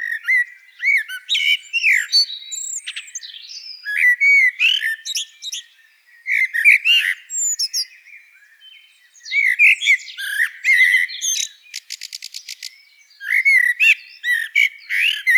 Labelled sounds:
Common Blackbird (Turdus merula)
- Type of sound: dawn song